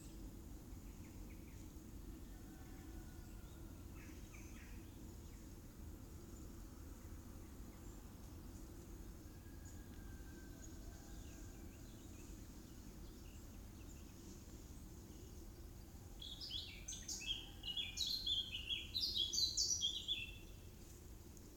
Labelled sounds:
Eurasian Blackcap (Sylvia atricapilla)
- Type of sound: song